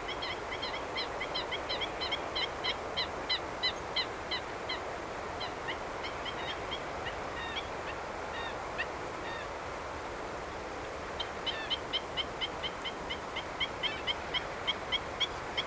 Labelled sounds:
Black-winged Stilt (Himantopus himantopus)
- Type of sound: nocturnal flight call